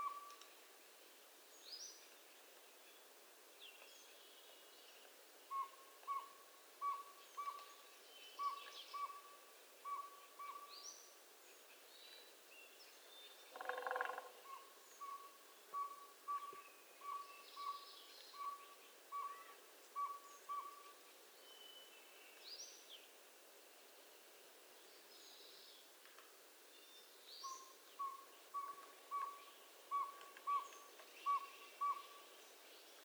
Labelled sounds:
Mountain Pygmy Owl (Glaucidium gnoma)
- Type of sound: call